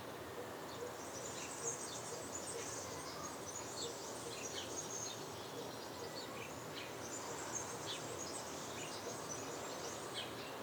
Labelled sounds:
European Serin (Serinus serinus)
- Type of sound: song